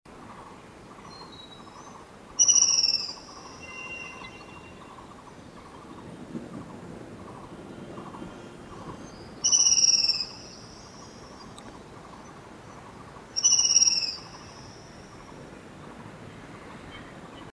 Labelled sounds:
White-browed Piculet (Sasia ochracea)
- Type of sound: song
- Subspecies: ochracea
- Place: road below Sessa, India
- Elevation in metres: 1200
- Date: 2017-05-17 11:30